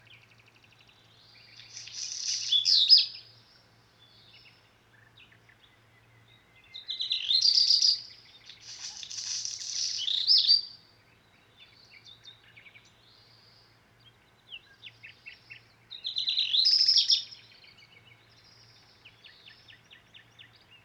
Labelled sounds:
Black Redstart (Phoenicurus ochruros)
- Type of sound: song